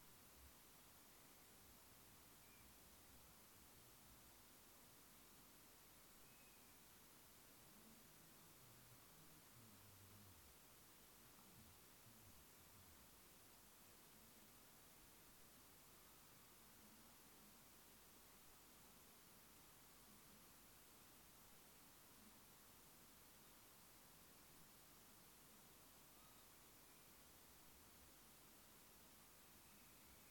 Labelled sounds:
European Golden Plover (Pluvialis apricaria)
- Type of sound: nocturnal flight call